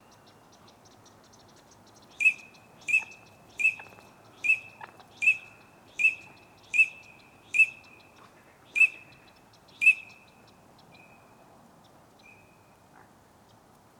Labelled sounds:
Eurasian Teal (Anas crecca)
- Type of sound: call
- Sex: female, male
- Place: near Capheaton, Northumberland, England, United Kingdom
- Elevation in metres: 190
- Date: 2018-01-30 07:30
- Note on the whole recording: courtship small flock; unprocessed